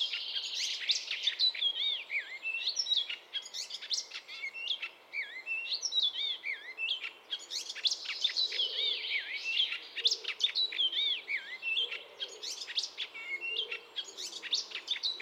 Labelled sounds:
Icterine Warbler (Hippolais icterina)